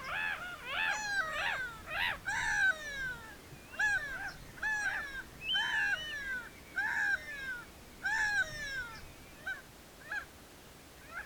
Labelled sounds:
Black-headed Gull (Chroicocephalus ridibundus)
- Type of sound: call